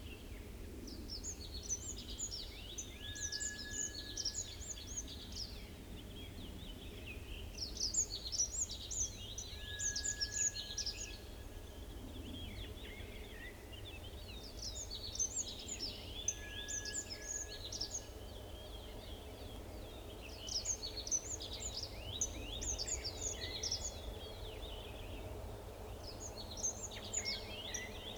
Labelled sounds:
Olive-backed Pipit (Anthus hodgsoni)
- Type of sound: song